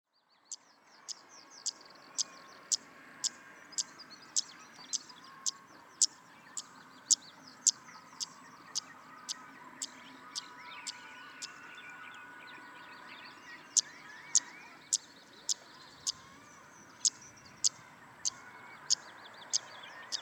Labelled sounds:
Madagascar Cisticola (Cisticola cherina)
- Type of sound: song
- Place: Zombitse NP, Toliara Prov., Madagascar
- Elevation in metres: 800
- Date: 2015-11-03 17:07